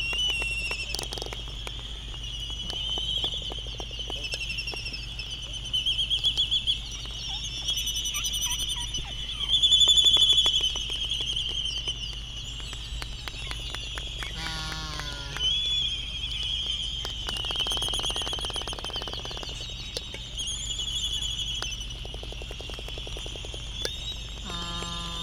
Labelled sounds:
Laysan Albatross (Phoebastria immutabilis)